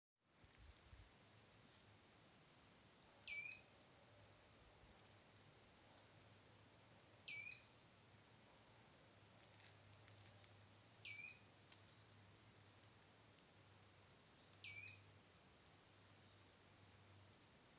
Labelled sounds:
Brown-banded Antpitta (Grallaria milleri)
- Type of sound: call
- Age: adult
- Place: Reserva Rio Blanco, Manizales, Caldas, Colombia
- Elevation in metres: 2600
- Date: 2022-04-09 17:00